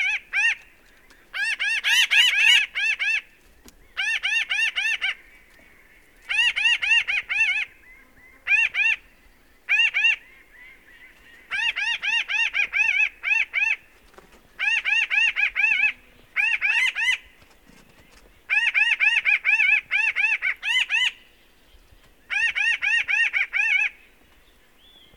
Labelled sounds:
Pinyon Jay (Gymnorhinus cyanocephalus)
- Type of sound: call